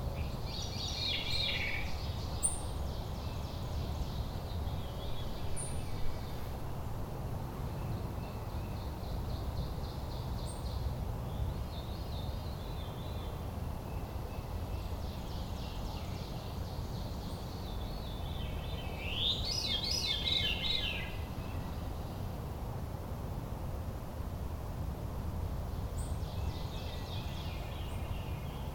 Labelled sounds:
Veery (Catharus fuscescens)